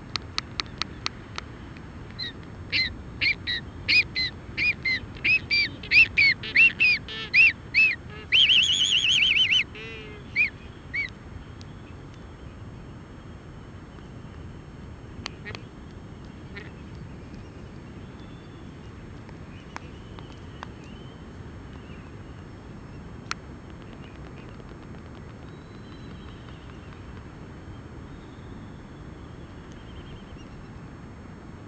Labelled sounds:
Black-footed Albatross (Phoebastria nigripes)
- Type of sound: call